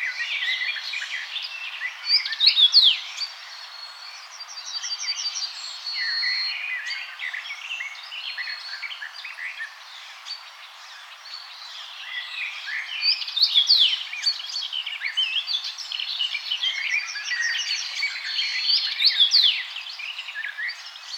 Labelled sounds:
Common Rosefinch (Carpodacus erythrinus)
- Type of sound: song